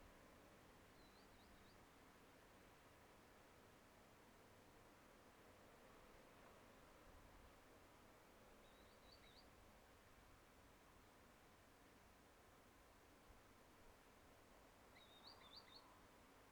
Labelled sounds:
Green Sandpiper (Tringa ochropus)
- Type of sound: nocturnal flight call
- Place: Minnertsga, Waadhoeke, Friesland, Netherlands
- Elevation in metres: 0
- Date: 2021-08-28 02:00